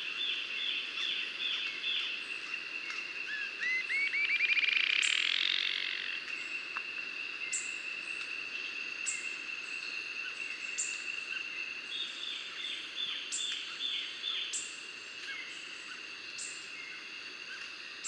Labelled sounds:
Yellow-billed Jacamar (Galbula albirostris)